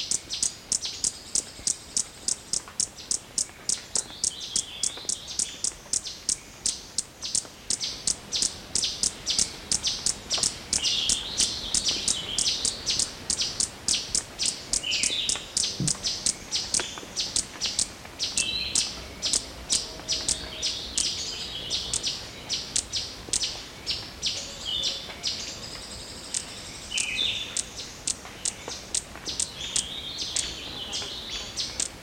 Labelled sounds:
Speckled Hummingbird (Adelomyia melanogenys)
- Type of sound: call